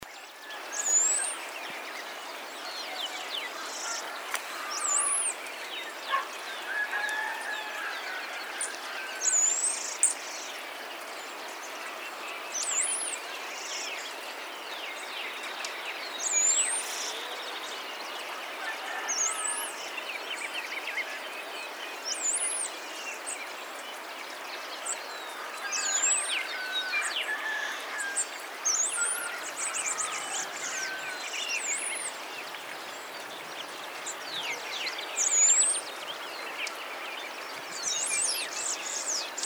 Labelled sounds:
Grey-winged Inca Finch (Incaspiza ortizi)
- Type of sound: song
- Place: Sondor, Piura, Peru
- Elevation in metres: 2200
- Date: 2014-06-15 07:00
- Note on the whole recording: Song in response to playback from a bird (same as in XC184199) perched up in an Acacia on a semiarid slope. Some wind